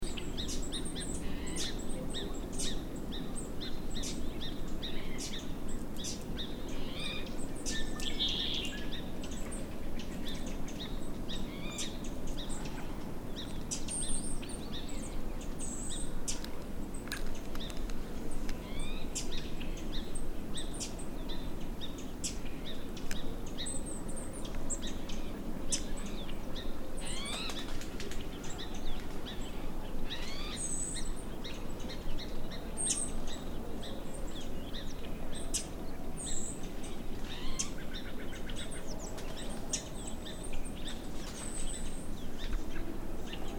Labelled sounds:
Pacific Wren (Troglodytes pacificus)